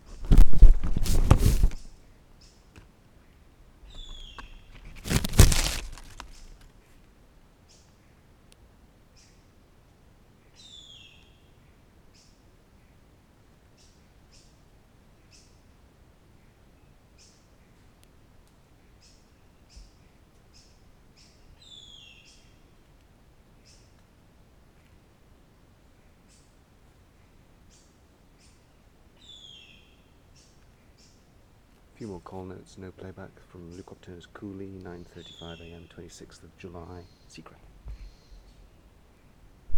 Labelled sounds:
White-browed Hawk (Leucopternis kuhli)
- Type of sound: song